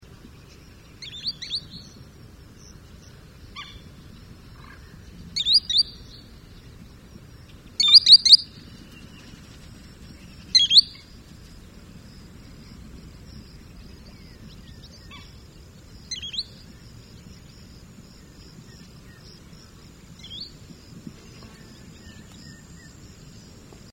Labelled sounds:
Green Sandpiper (Tringa ochropus)
- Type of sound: flight call
- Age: adult
- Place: Torres de Segre, Segrià, Catalunya, Spain
- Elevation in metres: 120
- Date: 2021-08-23 10:00